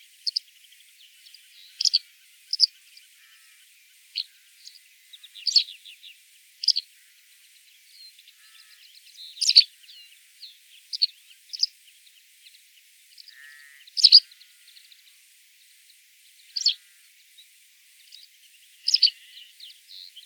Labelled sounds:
White Wagtail (Motacilla alba)